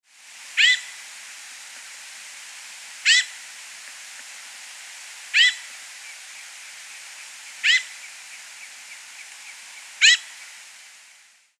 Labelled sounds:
Austral Thrush (Turdus falcklandii)
- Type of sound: call
- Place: PN Lago Puelo, Chubut, Argentina